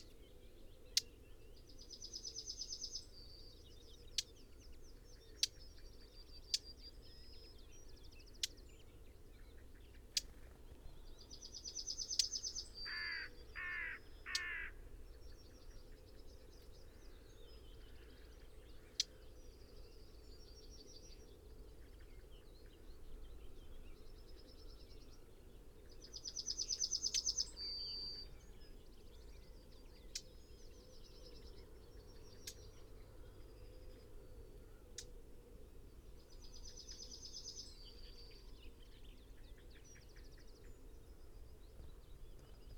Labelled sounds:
Lesser Whitethroat (Curruca curruca)
- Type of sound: call